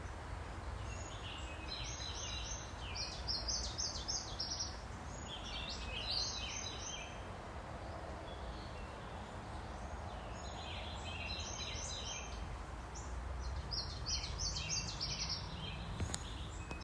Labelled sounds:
Nashville Warbler (Leiothlypis ruficapilla)
- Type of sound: song
- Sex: male
- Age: adult
- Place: GarDen City Park - Richmond, BC, Canada
- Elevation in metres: 0
- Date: 2021-05-01 09:00